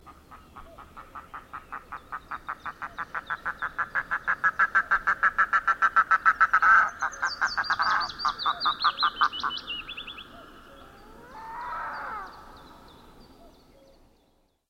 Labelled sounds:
Red-throated Loon (Gavia stellata)
- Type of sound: flight call
- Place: Surkee, Jyväskylä, Central Finland, Finland
- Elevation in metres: 140
- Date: 2009-05-19 07:00